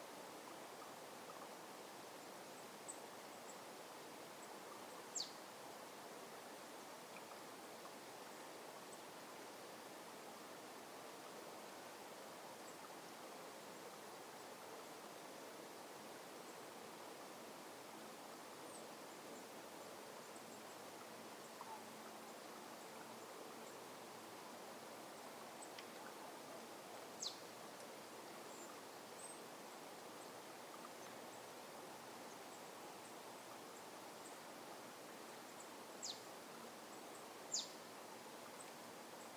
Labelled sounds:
Marsh Tit (Poecile palustris)
- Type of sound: call